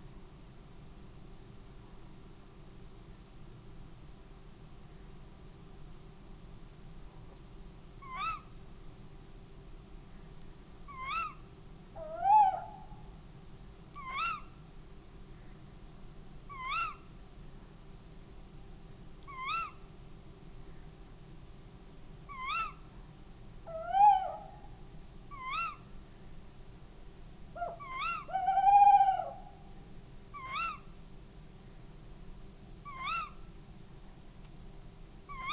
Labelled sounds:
Tawny Owl (Strix aluco)